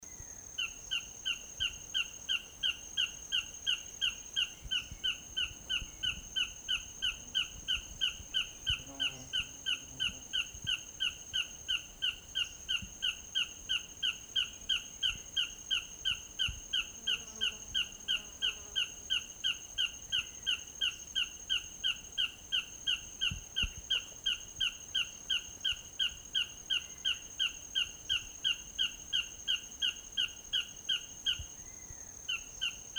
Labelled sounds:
Choco Tapaculo (Scytalopus chocoensis)
- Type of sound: song
- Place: 2.7km E Alto Tambo, Esmeraldas, Ecuador
- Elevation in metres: 890
- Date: 1997-07-28 09:20
- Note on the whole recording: Probably response to playback, but not noted. Very start of first song cut off. Bird seen on ground (then chased by hummingbird to >1m up) in thick understory with melastomes and palms, open canopy of humid submontane forest. Bird collected (LSUMZ)